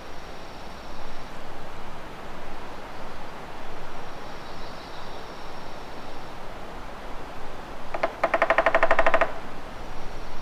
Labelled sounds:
American Three-toed Woodpecker (Picoides dorsalis)
- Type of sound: drumming